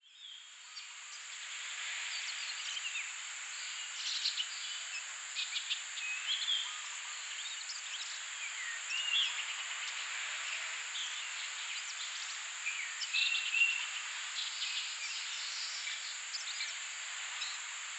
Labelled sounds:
Asian Brown Flycatcher (Muscicapa dauurica)
- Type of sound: subsong
- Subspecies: dauurica
- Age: adult
- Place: Aft W'Lands Rd (near Singapore), Singapore
- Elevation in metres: 20
- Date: 2021-03-19 09:00